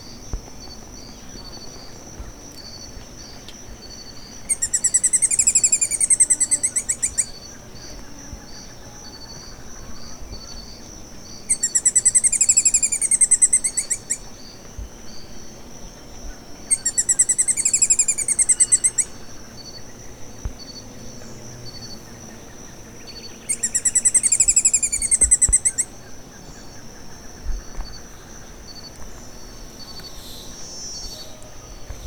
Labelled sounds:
Green-tailed Goldenthroat (Polytmus theresiae)
- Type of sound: song